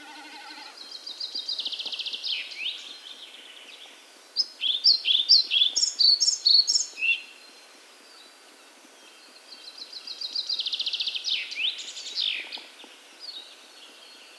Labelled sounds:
European Pied Flycatcher (Ficedula hypoleuca)